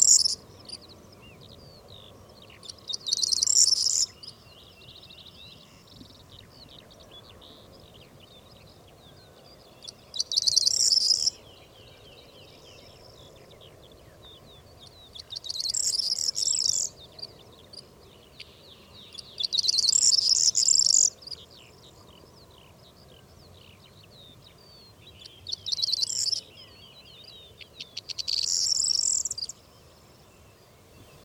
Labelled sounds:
Corn Bunting (Emberiza calandra)
- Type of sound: song